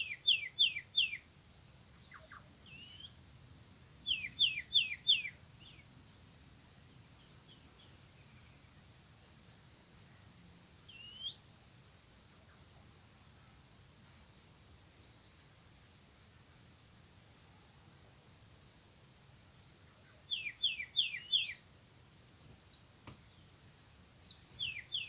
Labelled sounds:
Broad-billed Flycatcher (Myiagra ruficollis)
- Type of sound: song